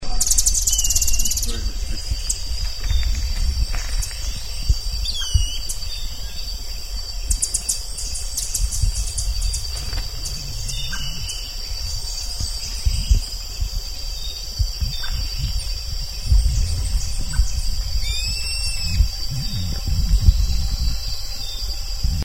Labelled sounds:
Golden-hooded Tanager (Stilpnia larvata)
- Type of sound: song
- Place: Rio Claro, Doradal, Antioquia, Colombia
- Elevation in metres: 1500
- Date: 2009-07-04 09:00